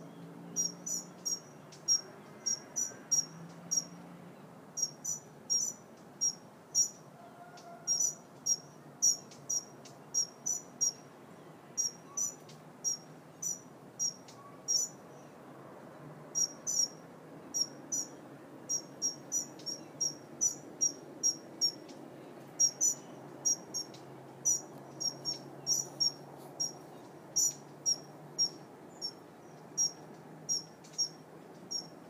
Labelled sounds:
Dunnock (Prunella modularis)
- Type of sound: call